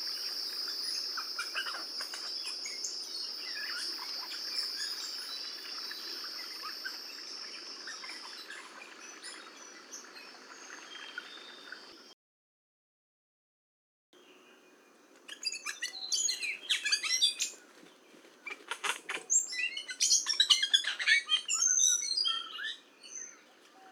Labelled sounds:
Blue Whistling Thrush (Myophonus caeruleus)
- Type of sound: song
- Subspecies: caeruleus
- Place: Pak Sha O, Sai Kung District, New Territories, Hong Kong, China
- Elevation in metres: 70
- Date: 2020-05-10 06:00
- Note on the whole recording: Riparian evergreen secondary broadleaf woodland. 8dB NR, 12dB HP 500Hz